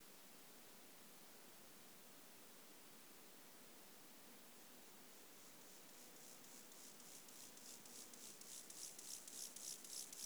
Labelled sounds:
Chorthippus mollis
- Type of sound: calling song
- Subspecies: ignifer
- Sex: male
- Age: adult
- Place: Tessin, Monte Generoso, Switzerland
- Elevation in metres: 1300
- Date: 1990-09-08
- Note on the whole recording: Filename: 0392.wav; light: sunshine; tape: UX-Pro60; tape no.: SO8/90:203-251